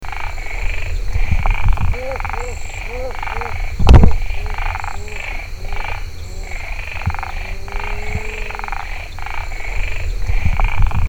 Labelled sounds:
Rufescent Tiger Heron (Tigrisoma lineatum)
- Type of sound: song
- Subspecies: marmoratum
- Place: Estancia La Fidelidad, Argentina
- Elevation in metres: 140
- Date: 2014-08-19 07:00
- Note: Lopez-Lanus y Zalazar (en prensa) Hornero 30(1)